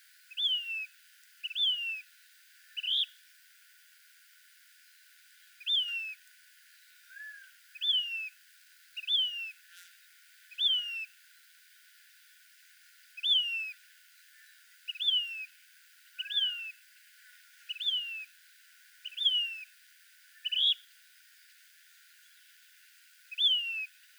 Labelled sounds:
Say's Phoebe (Sayornis saya)
- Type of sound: song